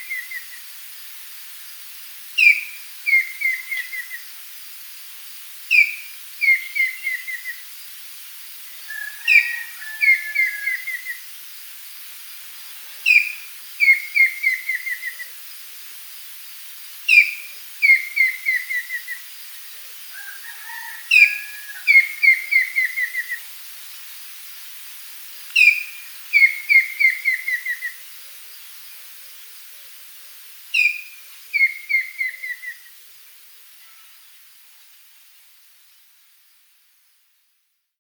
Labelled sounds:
Blue-breasted Kingfisher (Halcyon malimbica)
- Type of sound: song